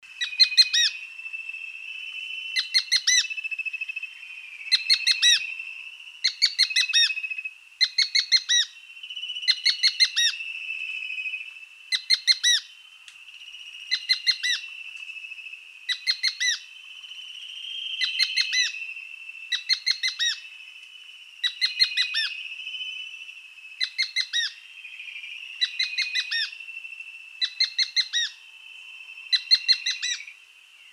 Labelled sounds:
Rusty-headed Spinetail (Synallaxis fuscorufa)
- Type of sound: song
- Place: road towards San Lorenzo ridge, above El Dorado, Santa Marta, Magdalena, Colombia
- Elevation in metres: 2300
- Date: 2019-05-31 10:21